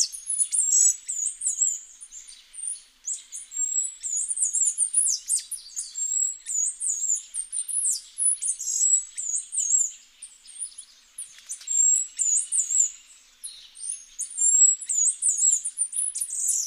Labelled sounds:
Chestnut-capped Brushfinch (Arremon brunneinucha)
- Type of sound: song